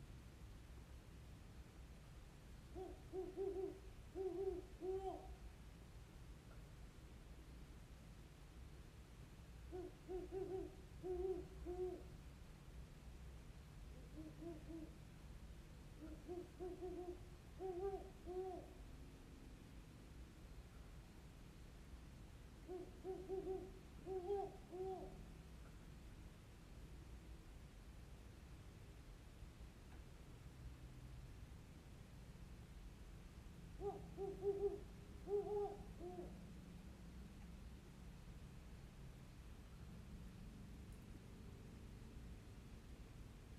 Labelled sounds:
Great Horned Owl (Bubo virginianus)
- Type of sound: call